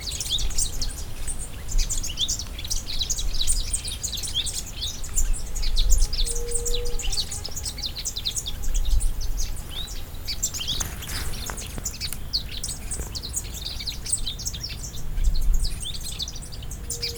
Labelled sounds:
White-vented Euphonia (Euphonia minuta)
- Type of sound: song